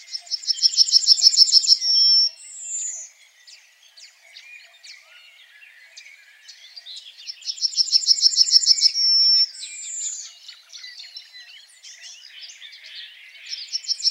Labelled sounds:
Yellowhammer (Emberiza citrinella)
- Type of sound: song